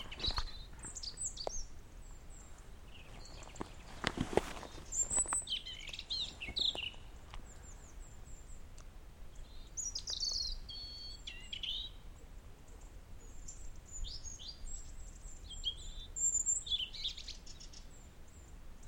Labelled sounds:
European Robin (Erithacus rubecula)
- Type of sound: song
- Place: La Litera (near Camporrélls), Huesca, Aragón, Spain
- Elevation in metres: 400
- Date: 2016-10-29 13:00